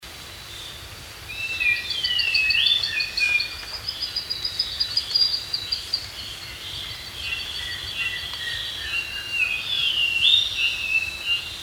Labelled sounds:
Foothill Schiffornis (Schiffornis aenea)
- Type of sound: song
- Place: Morona-Santiago: w-slope Cord. de Cutucú, Ecuador
- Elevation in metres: 1450
- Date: 2002-08-18 06:01